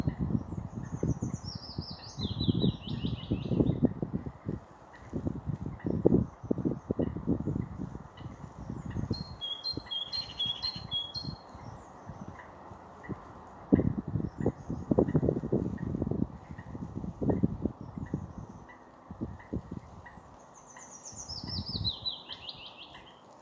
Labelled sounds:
Willow Warbler (Phylloscopus trochilus)
- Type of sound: song
- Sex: male
- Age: adult
- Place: Arrondissement Antwerpen (near Wommelgem), Antwerpen, Vlaams Gewest, Belgium
- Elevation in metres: 10
- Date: 2021-04-18